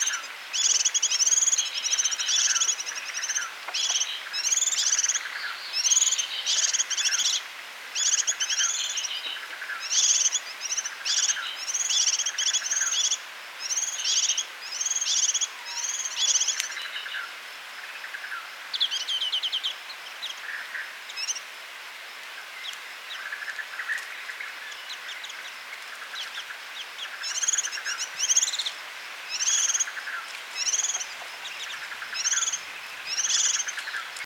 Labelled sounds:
Southern Yellow White-eye (Zosterops anderssoni)
- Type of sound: call
- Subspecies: stierlingi
- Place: Kilosa, Morogoro Region, Tanzania
- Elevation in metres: 1450
- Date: 2017-10-13 09:53